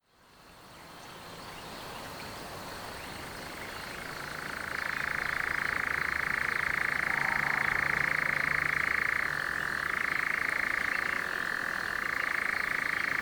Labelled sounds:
European Nightjar (Caprimulgus europaeus)
- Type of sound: song
- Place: Rochefort-Samson, Drôme, Rhône-Alpes, France
- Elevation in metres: 380
- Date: 2015-06-18 22:00